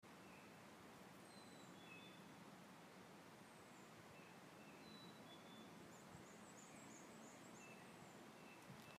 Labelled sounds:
Black-and-white Warbler (Mniotilta varia)
- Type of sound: song
- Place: Harrison (near Natrona Heights), Allegheny County, Pennsylvania, United States
- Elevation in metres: 240
- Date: 2015-04-26 11:30